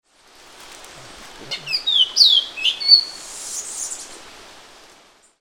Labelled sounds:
Martinique Oriole (Icterus bonana)
- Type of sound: song
- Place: Fonds-Saint-Denis, Saint-Pierre, France
- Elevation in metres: 500
- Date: 2009-04-13 10:00